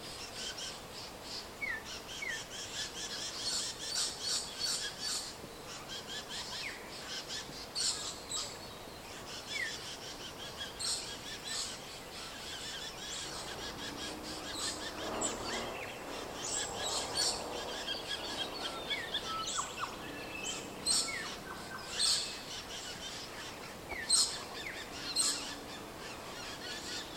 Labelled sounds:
Scaly-breasted Lorikeet (Trichoglossus chlorolepidotus)